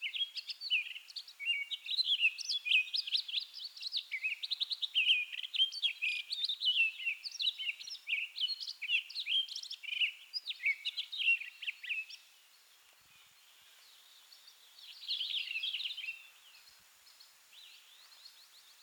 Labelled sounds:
Townsend's Solitaire (Myadestes townsendi)
- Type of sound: song